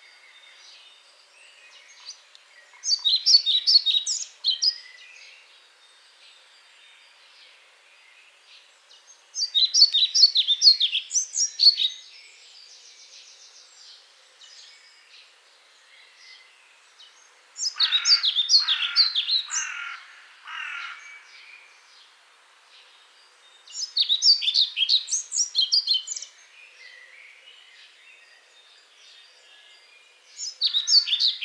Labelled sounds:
European Pied Flycatcher (Ficedula hypoleuca)
- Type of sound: song